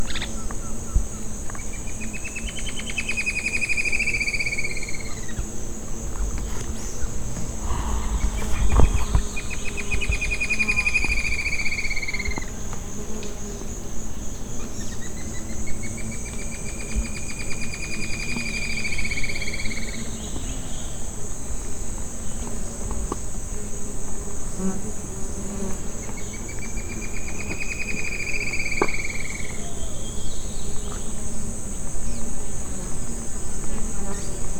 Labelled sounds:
Straight-billed Woodcreeper (Dendroplex picus)
- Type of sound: song
- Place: c30 km N of Guayaramerin, Beni, BO, Bolivia
- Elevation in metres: 150
- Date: 2005-10-15 08:02
- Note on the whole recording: track T208. Habitat: Short stature dry forest. Weather: Overcast. Perch height: 3m. Distance to observer: 20m. Id-ed by: Voice+sight. Sex of main vocalizer: ?. Number vocalizing: 1